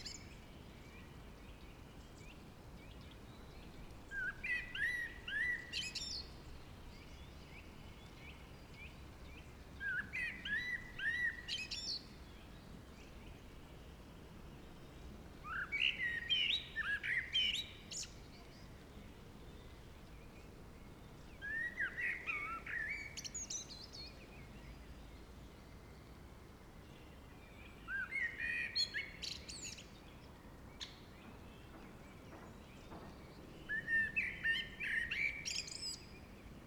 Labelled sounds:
Common Blackbird (Turdus merula)
- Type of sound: song